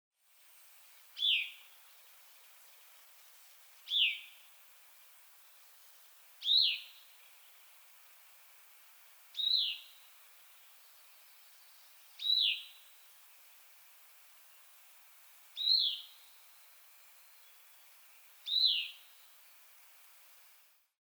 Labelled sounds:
Bicknell's Thrush (Catharus bicknelli)
- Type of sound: call
- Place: Mt Mansfield, Vermont, United States
- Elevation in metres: 1000
- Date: 2012-05-30 10:05